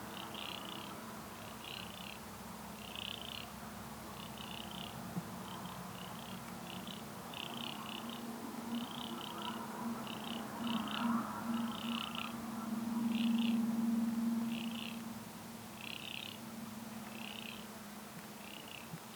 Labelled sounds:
Puna Teal (Spatula puna)
- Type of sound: call
- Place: Cercado, Departamento Autónomo de Oruro, Bolivia
- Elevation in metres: 3700
- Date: 2015-09-02 12:00